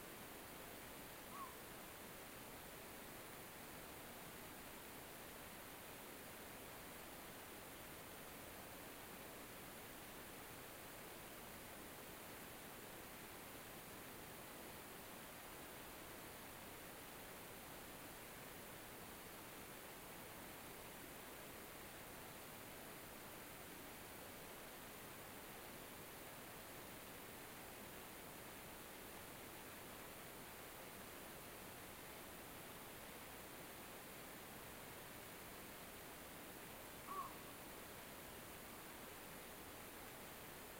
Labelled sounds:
Eurasian Bittern (Botaurus stellaris)
- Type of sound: nocturnal flight call
- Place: Dubrava, Brescki rajon, Brest Region, Belarus
- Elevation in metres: 160
- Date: 2021-10-08 22:33
- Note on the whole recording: Nocturnal flight call of Grey Heron I guess. What do you think?